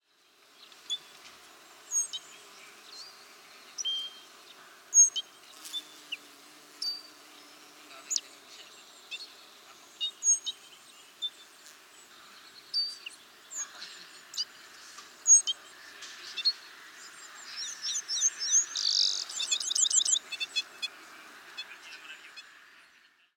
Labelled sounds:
Corsican Finch (Carduelis corsicana)
- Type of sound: call, song
- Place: Arrondissement de Corte (near Albertacce), Haute-Corse, Corse, France
- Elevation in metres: 1400
- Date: 2021-06-26 18:30